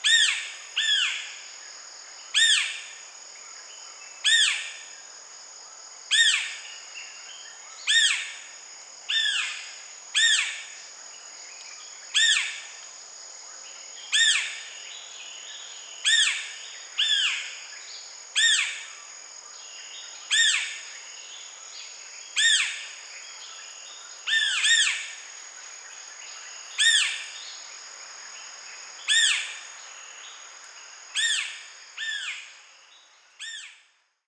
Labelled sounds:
Blue-winged Pitta (Pitta moluccensis)